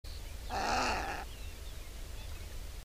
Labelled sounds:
Little Egret (Egretta garzetta)
- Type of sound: call
- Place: salinas de bonanza, sanlúcar de barrameda, cádiz, andalucía, Spain
- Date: 2016-06-18